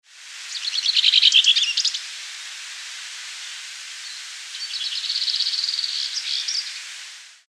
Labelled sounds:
Black-chinned Siskin (Spinus barbatus)
- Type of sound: song
- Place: PN Lanin, Neuquen, Argentina
- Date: 2002-01-25